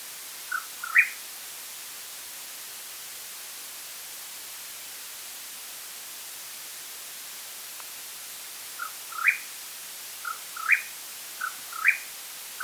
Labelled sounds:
Mexican Whip-poor-will (Antrostomus arizonae)
- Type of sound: song